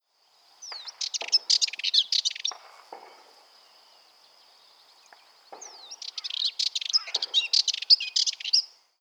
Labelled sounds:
Sardinian Warbler (Curruca melanocephala)
- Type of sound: song
- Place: Payrin-Augmontel, Tarn, Occitanie, France
- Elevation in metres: 320
- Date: 2020-05-21 11:45
- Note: High-pass filtered (1250Hz, 12dB)